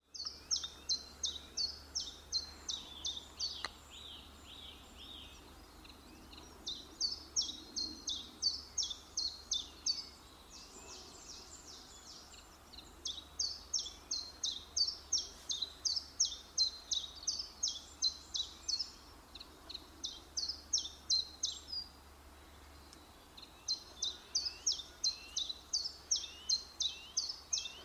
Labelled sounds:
Common Chiffchaff (Phylloscopus collybita)
- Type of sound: song
- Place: Königstuhl Heidelberg, Germany
- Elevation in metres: 550
- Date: 0221-04-01 09:30